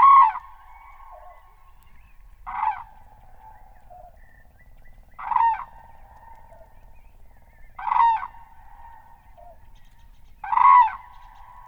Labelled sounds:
Common Crane (Grus grus)